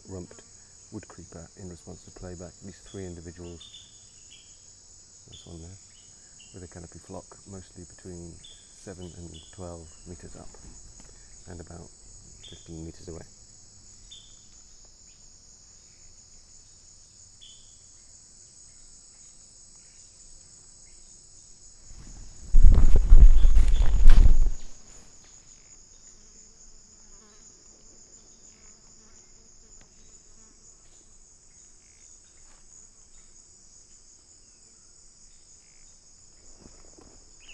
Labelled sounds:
Chestnut-rumped Woodcreeper (Xiphorhynchus pardalotus)
- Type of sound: song